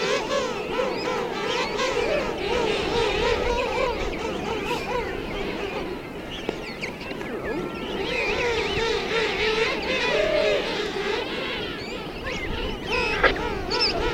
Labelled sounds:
King Penguin (Aptenodytes patagonicus)